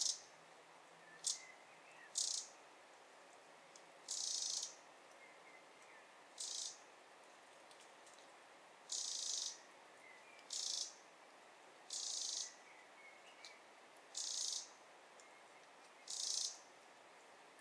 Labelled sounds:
Eurasian Wren (Troglodytes troglodytes)
- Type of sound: call